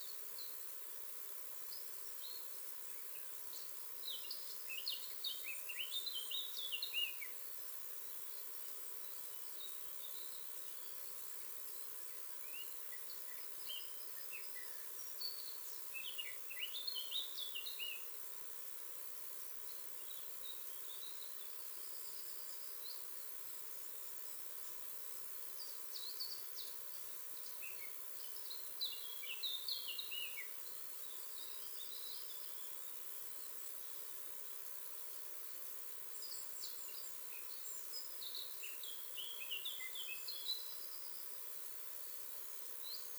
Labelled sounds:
Eurasian Blackcap (Sylvia atricapilla)
- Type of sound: song